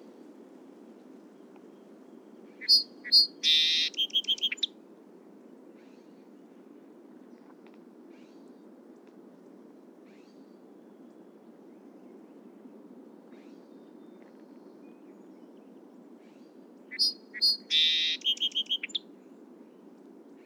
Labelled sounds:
Song Sparrow (Melospiza melodia)
- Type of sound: song